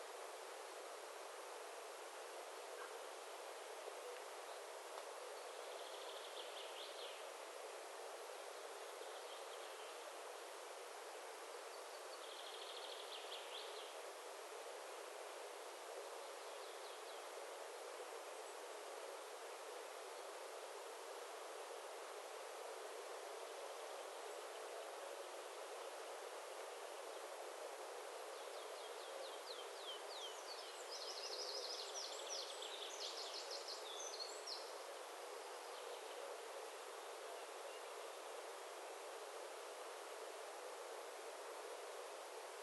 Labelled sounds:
Common Cuckoo (Cuculus canorus)